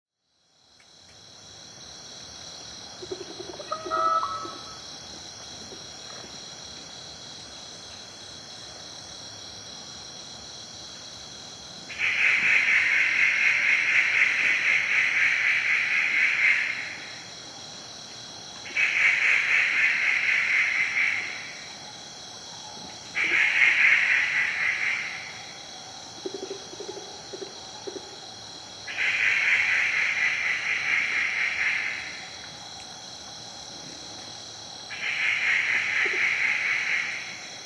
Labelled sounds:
Rufous Treepie (Dendrocitta vagabunda)
- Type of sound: call, song
- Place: Bardiya National Park, Bardiya, Lumbini Province, Nepal
- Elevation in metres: 170
- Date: 2023-02-25 18:00